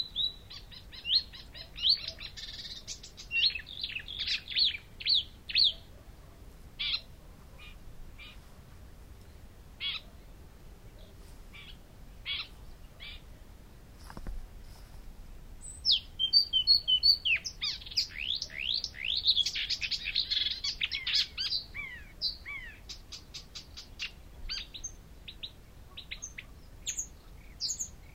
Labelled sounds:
Marsh Warbler (Acrocephalus palustris)
- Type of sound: song